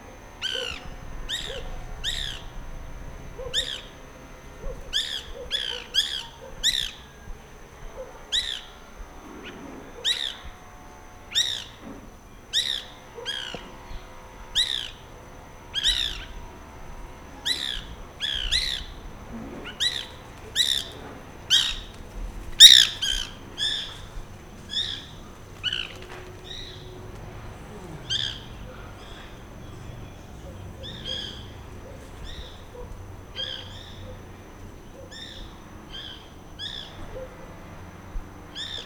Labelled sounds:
White Woodpecker (Melanerpes candidus)